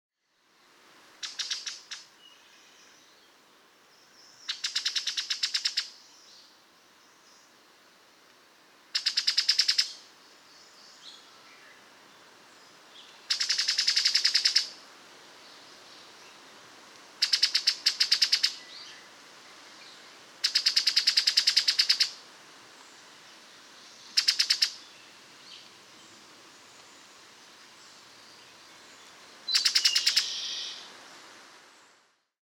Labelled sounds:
Izu Thrush (Turdus celaenops)
- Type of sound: call
- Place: Tairo-Ike, Miyakejima, Japan
- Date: 2015-05-21 11:00